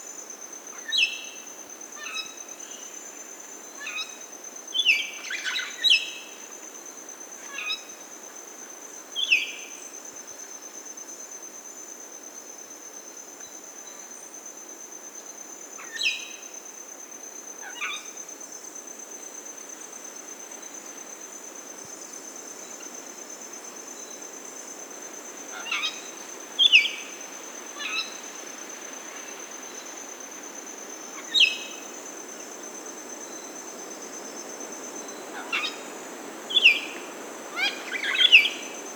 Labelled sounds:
Brown-hooded Parrot (Pyrilia haematotis)
- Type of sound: call
- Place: Guna Yala, Guna Yala Comarca, Panama
- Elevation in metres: 380
- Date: 2019-02-06 17:00